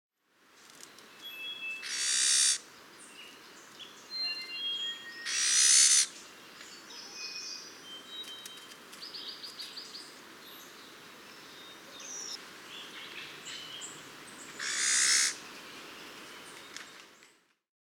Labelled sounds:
Flame-throated Warbler (Oreothlypis gutturalis)
- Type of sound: call
- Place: Sendero los Quetzales (Cerro Punta side), Panama
- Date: 2015-03-02 12:00